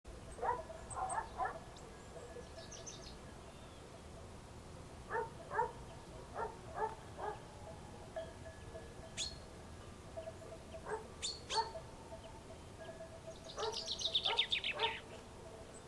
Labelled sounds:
Common Chaffinch (Fringilla coelebs)
- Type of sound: call, song
- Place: castillo de las guardas, sevilla, andalucía, Spain
- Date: 2014-10-03